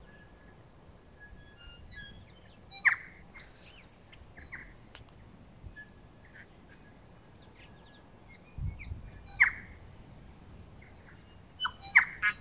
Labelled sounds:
Tui (Prosthemadera novaeseelandiae)
- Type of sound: dawn song
- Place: Hahei, Thames-Coromandel District, Waikato, New Zealand
- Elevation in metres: 0
- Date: 2023-12-22 06:00